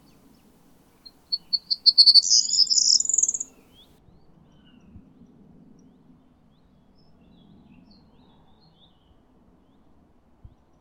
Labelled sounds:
Corn Bunting (Emberiza calandra)
- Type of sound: song
- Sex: male
- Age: adult
- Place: Rouveen, Staphorst, Overijssel, Netherlands
- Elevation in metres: 0
- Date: 2021-06-23 16:30